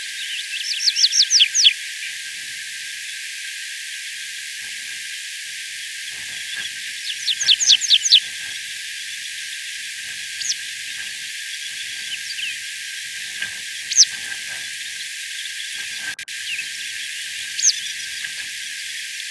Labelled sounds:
Tree Pipit (Anthus trivialis)
- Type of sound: song
- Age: adult
- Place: Borskiy Rayon, Nizhegorodskaya oblast', Russian Federation
- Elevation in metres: 70
- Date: 2020-05-05 12:04